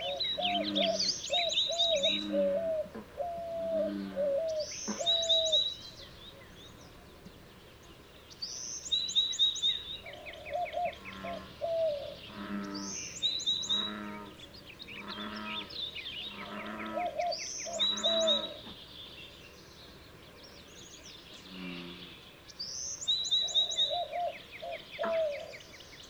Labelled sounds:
White-winged Dove (Zenaida asiatica)
- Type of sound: song